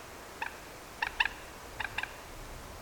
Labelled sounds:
Common Moorhen (Gallinula chloropus)
- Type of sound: nocturnal flight call
- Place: Arrondissement de Poitiers (near Liniers), Vienne, Nouvelle-Aquitaine, France
- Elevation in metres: 130
- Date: 2022-03-21 23:00